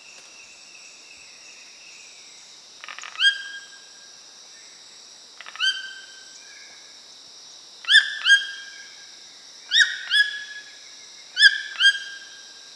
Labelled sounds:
White-throated Toucan (Ramphastos tucanus)
- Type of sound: call